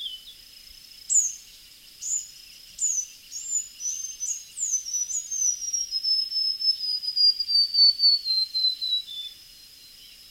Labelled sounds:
White-rimmed Warbler (Myiothlypis leucoblephara)
- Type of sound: song